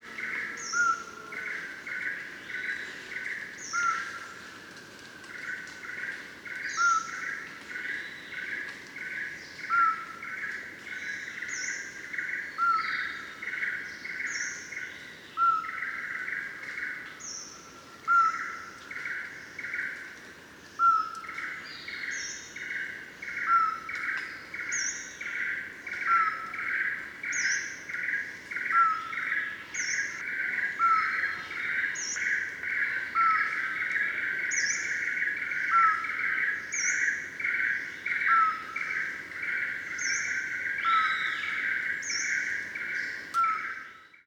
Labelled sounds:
Red-vented Barbet (Psilopogon lagrandieri)
- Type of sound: song
- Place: Cat Tien National Park, Cochinchina, Vietnam
- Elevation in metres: 70
- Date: 2013-01-03 08:31